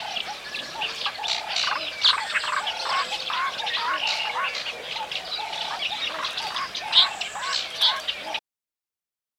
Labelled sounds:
Northern Black Korhaan (Afrotis afraoides)
- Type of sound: call
- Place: Emthanjeni Local Municipality, Bo-Karoo, Northern Cape, South Africa
- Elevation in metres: 1300
- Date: 2020-10-19 06:00